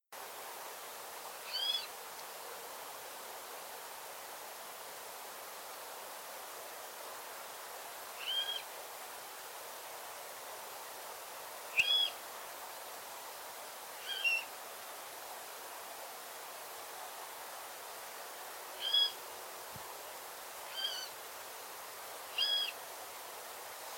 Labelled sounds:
Water Rail (Rallus aquaticus)
- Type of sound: call
- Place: Eemmeer, Blaricum, Netherlands
- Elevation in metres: 0
- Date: 2011-11-23 12:00